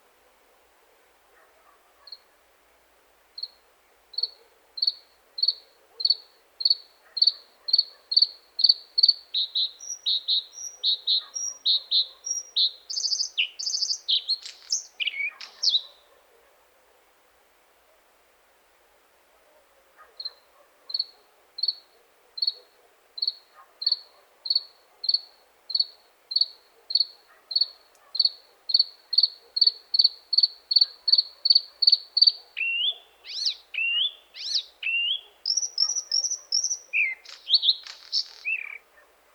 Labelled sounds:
Bluethroat (Luscinia svecica)
- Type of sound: song